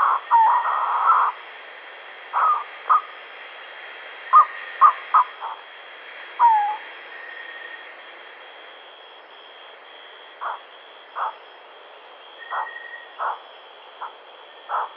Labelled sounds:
Cebu Hawk-Owl (Ninox rumseyi)
- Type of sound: call